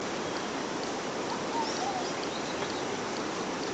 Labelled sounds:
Ruddy Pigeon (Patagioenas subvinacea)
- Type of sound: song
- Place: Santa María, Boyacá, Colombia
- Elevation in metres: 1900
- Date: 2016-05-14 15:00